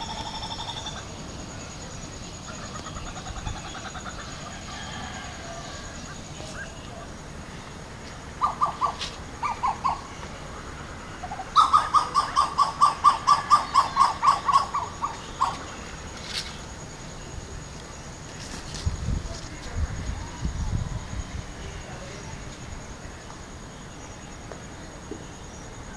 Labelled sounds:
Western Plantain-eater (Crinifer piscator)